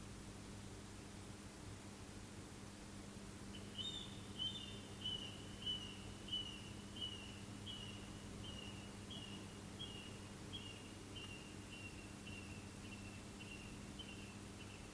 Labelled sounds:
Water Rail (Rallus aquaticus)
- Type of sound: alarm call
- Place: Great Britain (near Dunfermline), Fife, Scotland, United Kingdom
- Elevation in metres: 80
- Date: 2021-04-04 01:00
- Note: Up to two birds regularly calling day and night from small reed fringed SUDS ponds in a suburban setting. This is the squeal type call but most regular call type has been territorial 'kip' calls